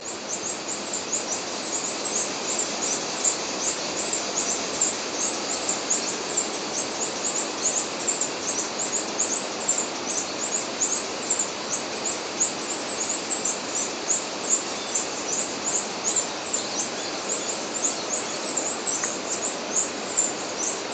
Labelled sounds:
Grey-chinned Hermit (Phaethornis griseogularis)
- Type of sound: song
- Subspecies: griseogularis
- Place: Santa María, Boyacá, Colombia
- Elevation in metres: 800
- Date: 2016-04-21 10:15